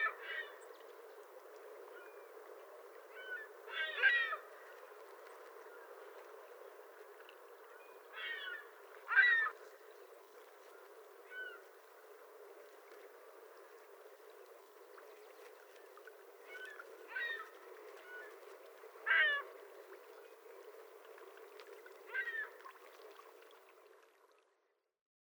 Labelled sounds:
California Gull (Larus californicus)
- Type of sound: call